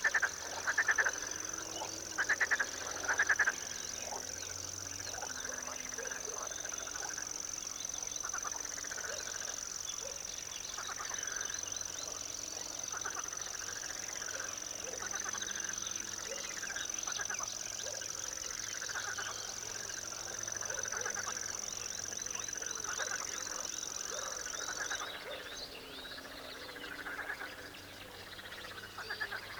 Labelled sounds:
Common Grasshopper Warbler (Locustella naevia)
- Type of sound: song